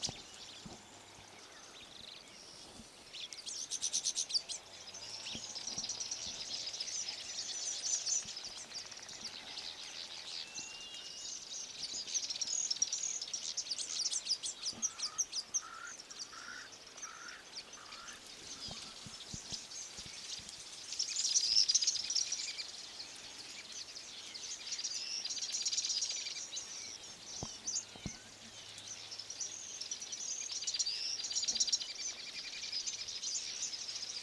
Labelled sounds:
Southern Red Bishop (Euplectes orix)